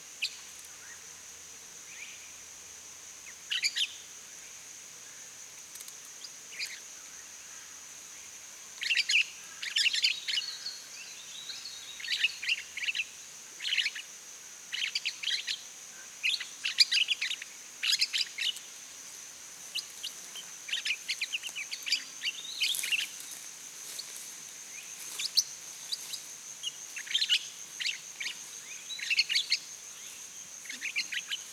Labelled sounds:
Golden-shouldered Parrot (Psephotellus chrysopterygius)
- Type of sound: song